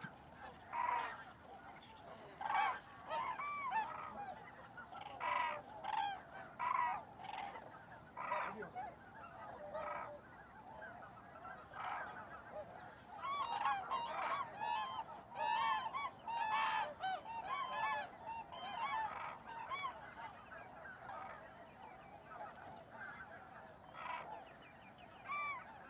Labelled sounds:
Tundra Swan (Cygnus columbianus)
- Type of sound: call